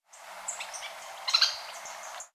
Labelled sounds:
Striped Treehunter (Thripadectes holostictus)
- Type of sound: call
- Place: Abra Patricia road, San Martín, Peru
- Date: 2007-12-30 11:15
- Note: ID certainty 100%. (Archiv. tape 523 side A track 204 seq. B)